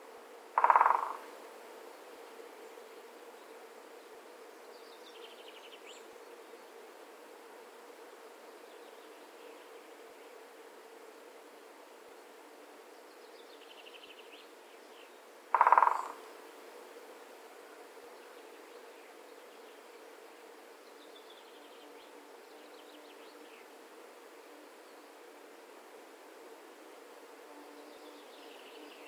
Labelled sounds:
Great Spotted Woodpecker (Dendrocopos major)